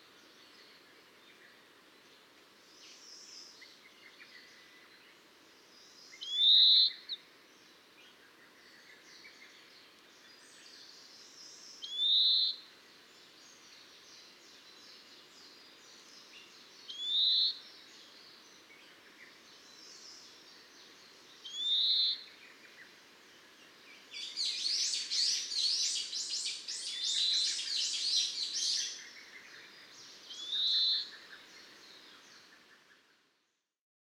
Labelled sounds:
Grey-capped Greenfinch (Chloris sinica)
- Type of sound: song